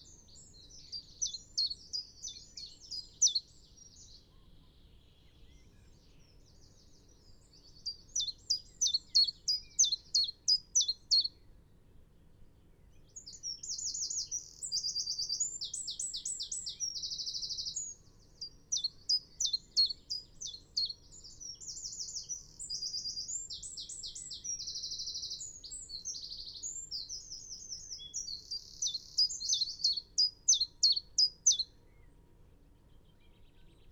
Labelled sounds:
Common Chiffchaff (Phylloscopus collybita)
- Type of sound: song